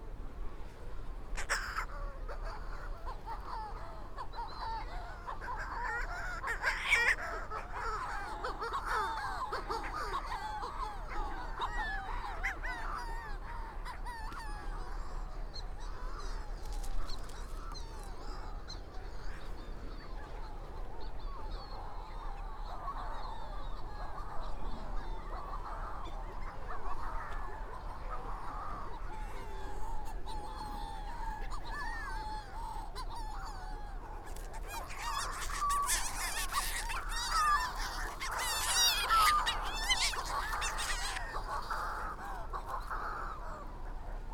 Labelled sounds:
Manx Shearwater (Puffinus puffinus)
- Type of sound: call